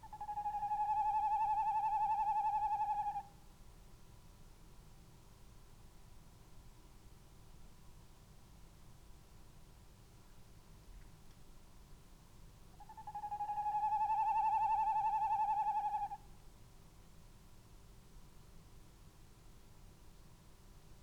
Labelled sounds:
Tawny Owl (Strix aluco)